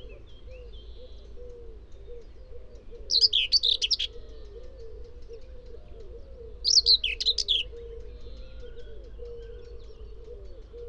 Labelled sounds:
Common Whitethroat (Curruca communis)
- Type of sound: song